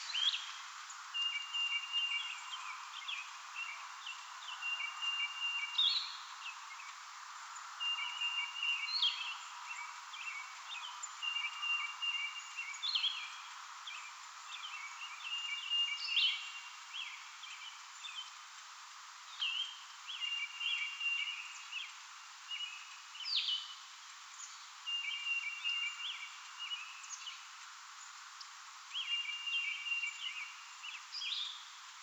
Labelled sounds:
Blue-headed Vireo (Vireo solitarius)
- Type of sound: song
- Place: Caryville, Campbell County, Tennessee, United States
- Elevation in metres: 800
- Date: 2016-03-12 09:30